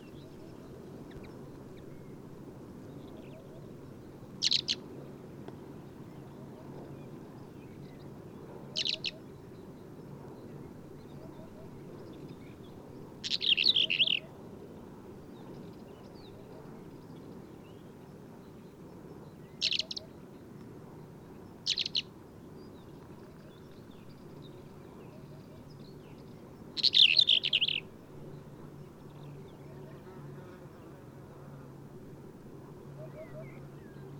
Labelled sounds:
Western Black-eared Wheatear (Oenanthe hispanica)
- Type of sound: song